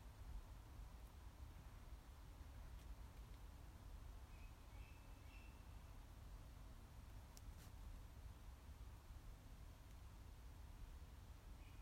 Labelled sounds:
Tawny Owl (Strix aluco)
- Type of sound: call